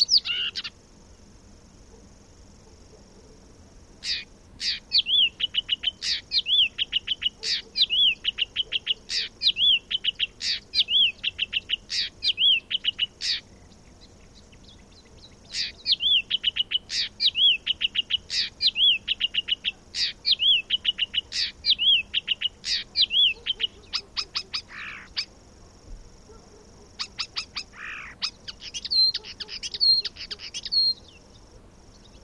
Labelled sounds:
Blyth's Reed Warbler (Acrocephalus dumetorum)
- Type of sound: song